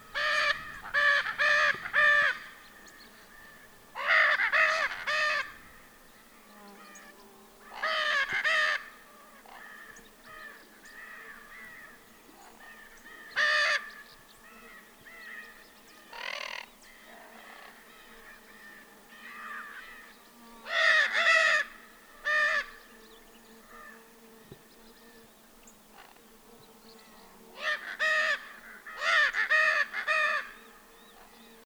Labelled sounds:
Lear's Macaw (Anodorhynchus leari)
- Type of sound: canto